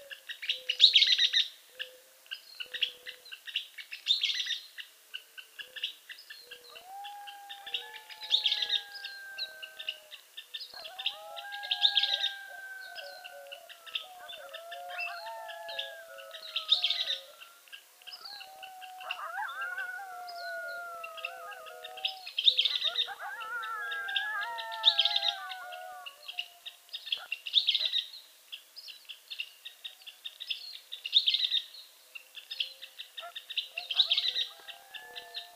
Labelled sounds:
Western Kingbird (Tyrannus verticalis)